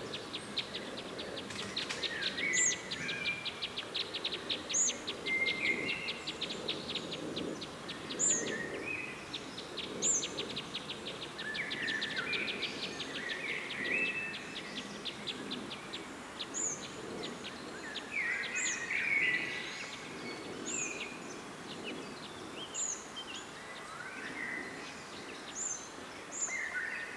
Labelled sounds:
Red Crossbill (Loxia curvirostra)
- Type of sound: call